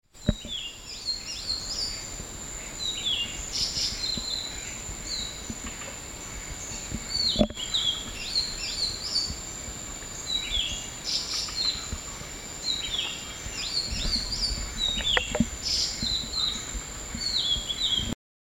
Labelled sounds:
Streaked Bulbul (Ixos malaccensis)
- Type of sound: song
- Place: Rainforest Discovery Center, Sepilok, Sabah, Borneo, Malaysia
- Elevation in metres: 20
- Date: 2013-08-06 12:00